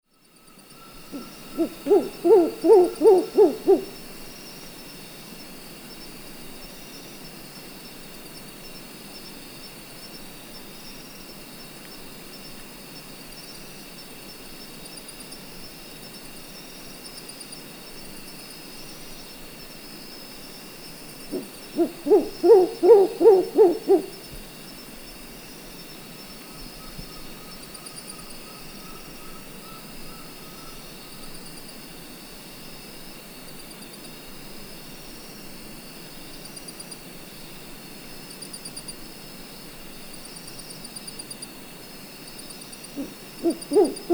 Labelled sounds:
Mottled Owl (Strix virgata)
- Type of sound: canto
- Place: Reserva Volta Velha, Brazil
- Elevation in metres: 10
- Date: 2018-05-26 18:30